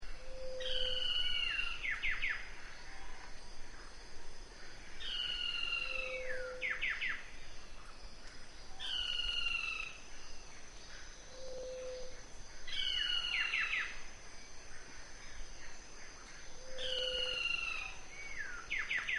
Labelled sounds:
Grey-fronted Dove (Leptotila rufaxilla)
- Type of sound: song
- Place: Manu Learning Center, Madre de Dios, Peru
- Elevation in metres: 500
- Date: 2011-06-05 05:58
- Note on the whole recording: soft coo song from 10m in thick understory between main lodge grounds and garden area